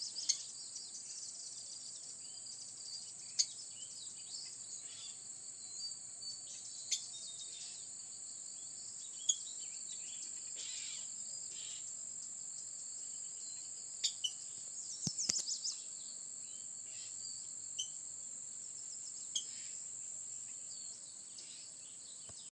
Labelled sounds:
Virginia Rail (Rallus limicola)